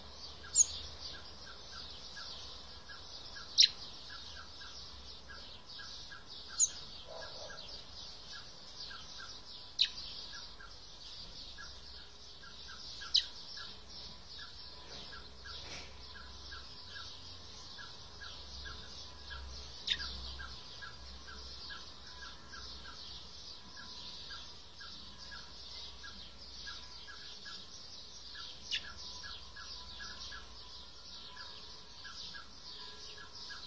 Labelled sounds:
Common Blackbird (Turdus merula)
- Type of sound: begging call, soft alarm call
- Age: juvenile
- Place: Coria del Río, Sevilla, Andalucía, Spain
- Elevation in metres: 20
- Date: 2015-06-04 13:00
- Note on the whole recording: [set] Begging call of a fledgling blackbird. [A set of recordings of a fledgling blackbird making begging calls, and the female -sometimes the male too - were in the surrondings making soft alarm calls. There was a close communication in the family. Sometimes the chick was silent for a long period of time, until one of the parents make one low but very high-pitched call]